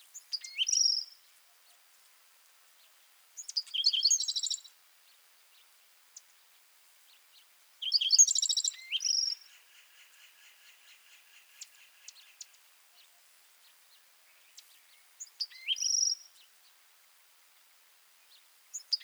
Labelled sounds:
Black-throated Sparrow (Amphispiza bilineata)
- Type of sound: song